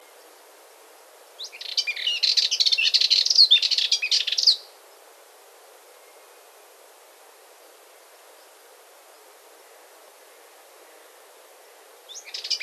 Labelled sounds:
Sardinian Warbler (Curruca melanocephala)
- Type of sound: song
- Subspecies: melanocephala
- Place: Cabras, Provincia di Oristano, Sardegna, Italy
- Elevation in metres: 10
- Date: 2017-05-14 09:00